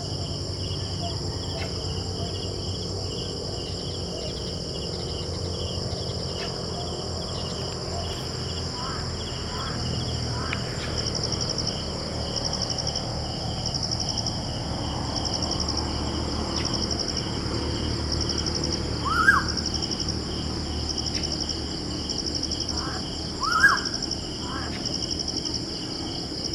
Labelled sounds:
Asian Koel (Eudynamys scolopaceus)